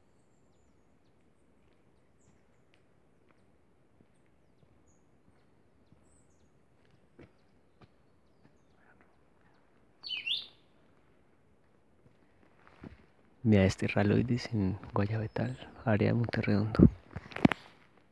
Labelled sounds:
Andean Solitaire (Myadestes ralloides)
- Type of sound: song